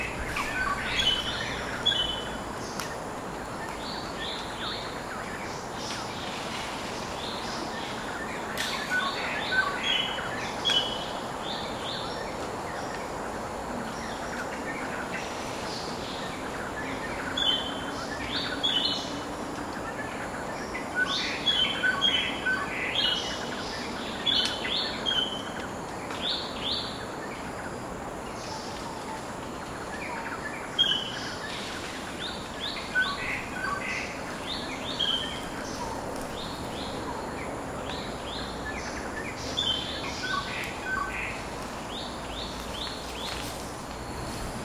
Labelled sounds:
Greater Racket-tailed Drongo (Dicrurus paradiseus)
- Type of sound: call
- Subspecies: platurus
- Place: Central Catchment Nature Reserve, Singapore
- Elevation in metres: 60
- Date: 2013-08-12 09:00